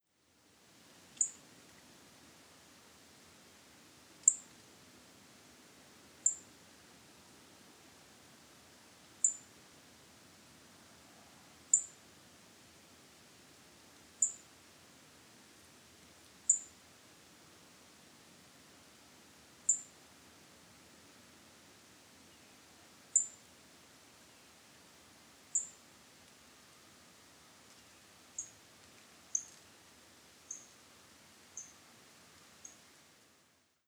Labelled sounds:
Rustic Bunting (Emberiza rustica)
- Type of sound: call
- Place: Sönnerstgrundet, Umeå, Västerbottens län, Sweden
- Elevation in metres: 0
- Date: 2022-09-02 06:30